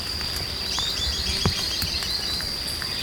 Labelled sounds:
Southern Beardless Tyrannulet (Camptostoma obsoletum)
- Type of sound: song
- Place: PP Urugua-i, Misiones, Argentina
- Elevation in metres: 320
- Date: 2018-12-01 07:30